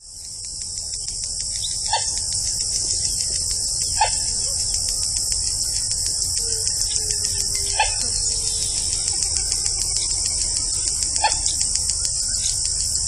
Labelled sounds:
Wren-like Rushbird (Phleocryptes melanops)
- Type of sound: song
- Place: Salto Grande, Uruguay
- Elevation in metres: 50
- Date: 2019-12-10 08:00